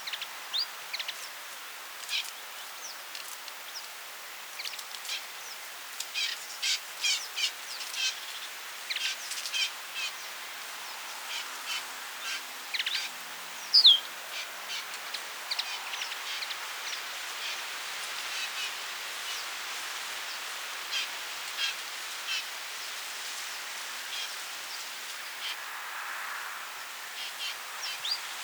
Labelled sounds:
Common Linnet (Linaria cannabina)
- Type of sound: call